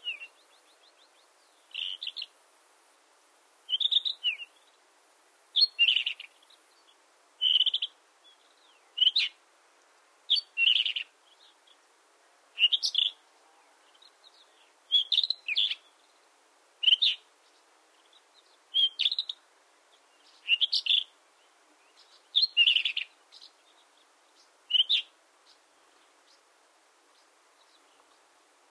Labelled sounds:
Rufous-tailed Scrub Robin (Cercotrichas galactotes)
- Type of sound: song